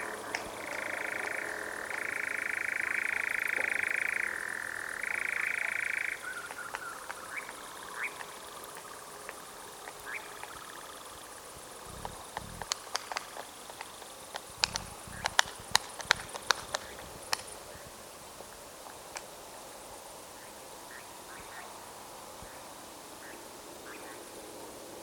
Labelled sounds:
European Nightjar (Caprimulgus europaeus)
- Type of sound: song